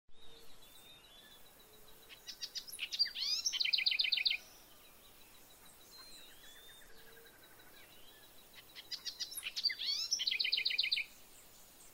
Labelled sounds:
House Wren (Troglodytes aedon)
- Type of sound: song
- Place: Torti, Panama
- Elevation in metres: 120
- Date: 2008-02-28